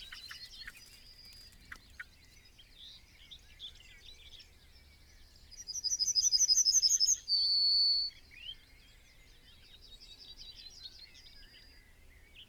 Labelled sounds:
Yellowhammer (Emberiza citrinella)
- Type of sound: song